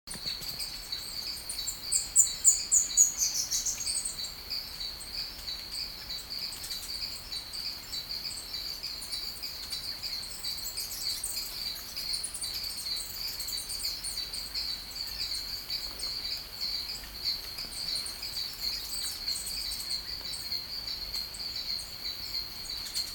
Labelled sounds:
Wedge-tailed Jery (Hartertula flavoviridis)
- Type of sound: call, song
- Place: Vohiparara Section, Ranomafana National Park, Madagascar
- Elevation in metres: 1100
- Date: 2021-01-14 6:15